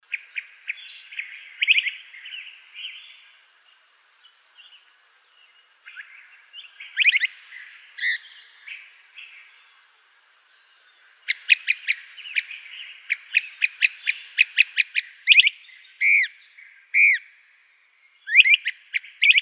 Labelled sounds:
Brown-crested Flycatcher (Myiarchus tyrannulus)
- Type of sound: call
- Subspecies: magister
- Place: Cave Creek Canyon, Middle Fork, Chiricahua Mountains, Cochise County, Arizona, United States
- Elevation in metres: 1600
- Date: 2015-05-06 08:02
- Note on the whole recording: a pair with other birds nearby